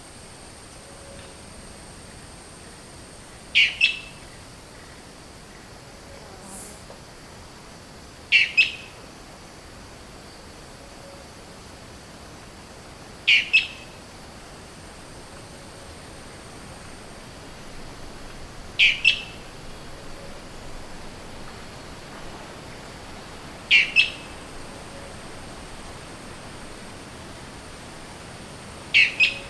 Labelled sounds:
Dwarf Tyrant-Manakin (Tyranneutes stolzmanni)